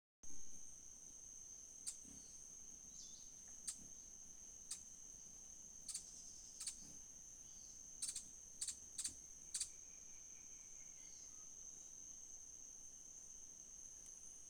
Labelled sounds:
White-vented Plumeleteer (Chalybura buffonii)
- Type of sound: alarm call, call
- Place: Chepigana District (near Garachine), Darién Province, Panama
- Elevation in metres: 30
- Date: 2021-04-17 08:30